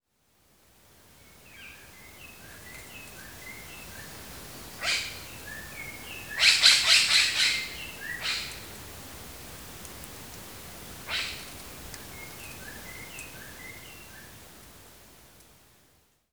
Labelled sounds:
White-headed Vanga (Artamella viridis)
- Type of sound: call
- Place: IHF06 - Ivohiboro Humid Forest - Ivohiboro Protected Area, Ivohibe, Ihorombe, Madagascar
- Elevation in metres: 1100
- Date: 2016-12-05 11:50